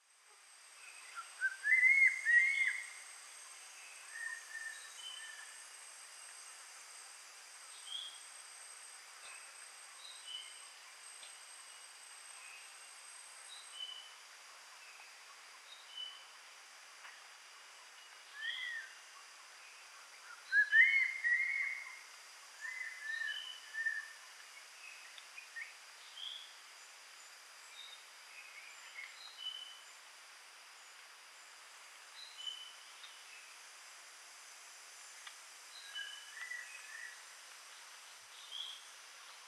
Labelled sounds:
Crested Serpent Eagle (Spilornis cheela)
- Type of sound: call
- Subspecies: burmanicus
- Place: Na Hin (forest road east of village), Khammouane, Laos
- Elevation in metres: 440
- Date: 2023-06-04 12:00
- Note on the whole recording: Two birds calling in flight